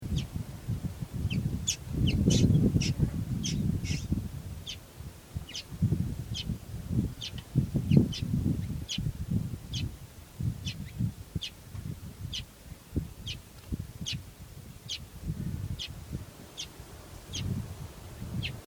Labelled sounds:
Grey-fronted Honeyeater (Ptilotula plumula)
- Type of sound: begging call
- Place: Neale Junction Nature Reserve, Australia
- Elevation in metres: 400
- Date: 2011-01-27 10:28
- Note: Young begging near feeding adult